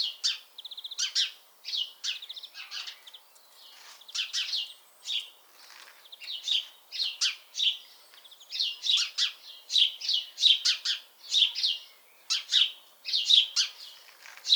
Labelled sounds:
House Sparrow (Passer domesticus)
- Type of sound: song